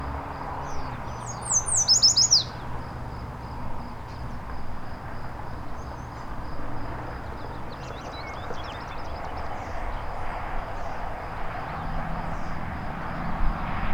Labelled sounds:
American Yellow Warbler (Setophaga aestiva)
- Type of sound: song
- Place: Pine Ridge Natural Area, Fort Collins, Larimer Cty., Colorado, United States
- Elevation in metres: 1600
- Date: 2012-05-06 08:25
- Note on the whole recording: bird singing typical song from canopy in small wooded area near busy road